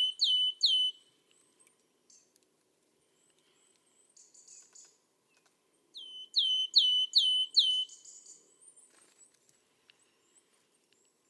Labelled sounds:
Willow Tit (Poecile montanus)
- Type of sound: song